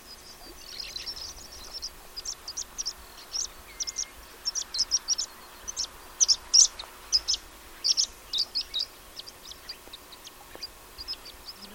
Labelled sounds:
Hume's Short-toed Lark (Calandrella acutirostris)
- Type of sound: call, flight call
- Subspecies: tibetana
- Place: Koko Nur, QingHai Lake, Qinghai province, China
- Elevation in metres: 3200
- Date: 2014-07-02 09:00